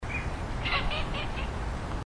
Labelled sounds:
Green-winged Teal (Anas carolinensis)
- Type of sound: call
- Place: Blenkinsop Lake, Victoria, British Columbia, Canada
- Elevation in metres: 60
- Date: 2012-02-16 09:30
- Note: Descending quack series from female